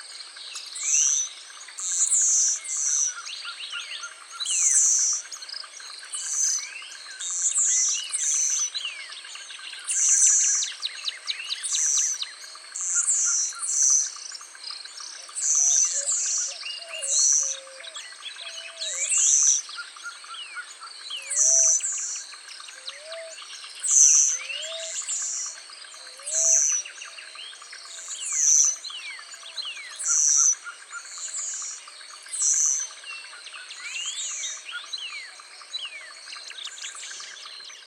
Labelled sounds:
Blue-black Grassquit (Volatinia jacarina)
- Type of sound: song